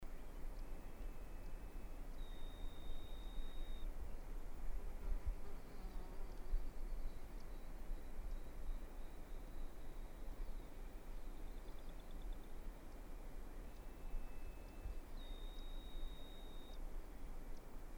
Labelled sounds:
Paramo Seedeater (Catamenia homochroa)
- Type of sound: song
- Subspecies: oreophila
- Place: Casa del Páramo (frente a Cebolletas), Sierra Nevada de Santa Marta, Ciénaga, Magdalena, Colombia
- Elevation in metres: 2600
- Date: 2015-12-13 08:00